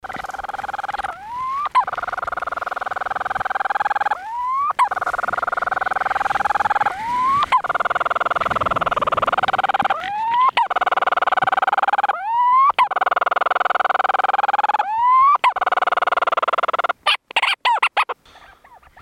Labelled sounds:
Leach's Storm Petrel (Hydrobates leucorhous)
- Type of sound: song
- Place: Westman Islands, Iceland
- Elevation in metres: -10
- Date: 2017-07-01 04:23